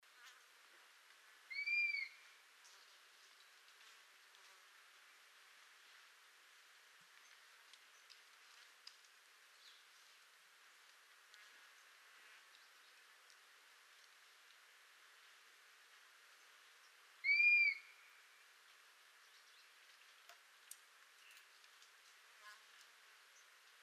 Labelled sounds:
Dusky-capped Flycatcher (Myiarchus tuberculifer)
- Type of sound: call
- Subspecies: olivascens
- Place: Minas Nuevas, Álamos, Sonora, Mexico
- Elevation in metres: 500
- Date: 2014-12-22 10:42
- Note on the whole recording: Arroyo Aquamarina; one excited call after 0:27, regular pe-ur calls, one variant after 2:45